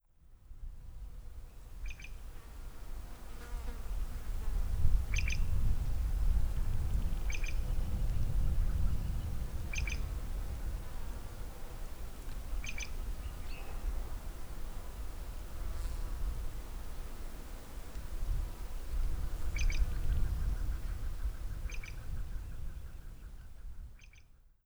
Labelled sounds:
Great Grey Shrike (Lanius excubitor)
- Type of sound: alarm call, call
- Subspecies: theresae
- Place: Emek HaMayanot (near Meirav), Yizrael, North District, Israel
- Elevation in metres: 200
- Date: 2023-01-24 09:30
- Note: Not sure of ssp. involved IOC suggests theresae for north Israel and / or aucheri in south